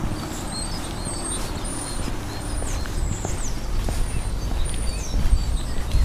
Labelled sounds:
Common Starling (Sturnus vulgaris)
- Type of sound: call
- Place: Roosendaal, Roosendaal, Noord-Brabant, Netherlands
- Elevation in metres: 0
- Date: 2021-04-03 19:54